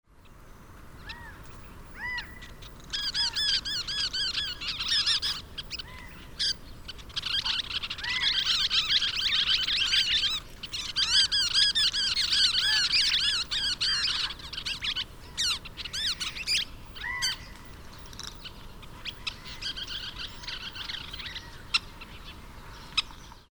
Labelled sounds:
Western Kingbird (Tyrannus verticalis)
- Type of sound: call, song
- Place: Bassett Park, Washtucna, Adams Co., WA, United States
- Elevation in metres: 309
- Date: 2009-05-23 8:35